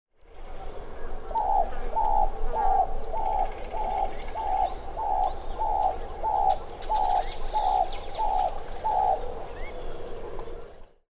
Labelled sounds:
Vinaceous Dove (Streptopelia vinacea)
- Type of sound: song
- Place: Mole National Park, Ghana
- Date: 2022-03-16 07:00
- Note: Bow-coo